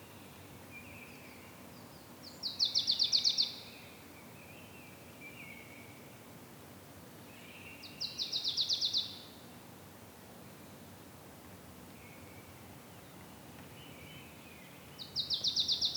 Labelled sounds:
Marsh Tit (Poecile palustris)
- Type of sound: song